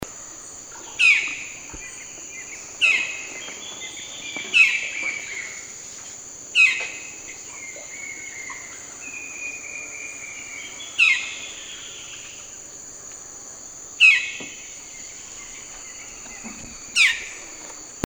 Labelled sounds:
Yellow-rumped Cacique (Cacicus cela)
- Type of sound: call
- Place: Anavilhanas Archipelago, Amazonas, Brazil
- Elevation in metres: 10
- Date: 2001-07-03 06:54
- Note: Flooded igapó forest